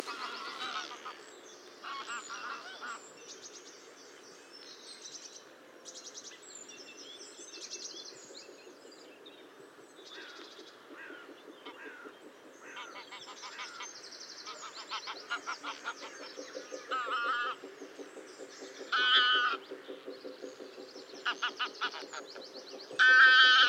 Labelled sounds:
Greylag Goose (Anser anser)
- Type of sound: flight call
- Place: Ireland, Cork, County Cork
- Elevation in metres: 70
- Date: 2021-03-02 09:00